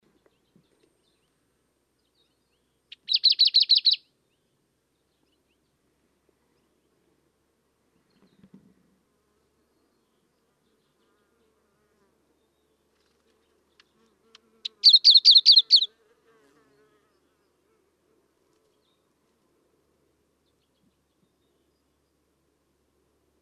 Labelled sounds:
Sulphur-bellied Warbler (Phylloscopus griseolus)
- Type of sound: song
- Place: Tacheng Diqu, Xinjiang Weiwuerzizhiqu, China
- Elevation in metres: 1100
- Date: 2016-05-16 12:00